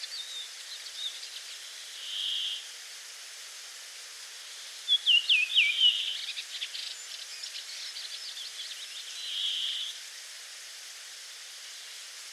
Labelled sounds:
Redwing (Turdus iliacus)
- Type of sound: song